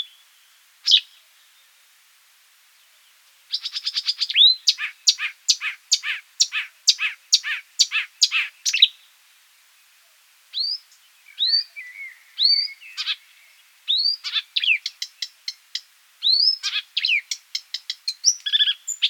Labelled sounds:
Marsh Warbler (Acrocephalus palustris)
- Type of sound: song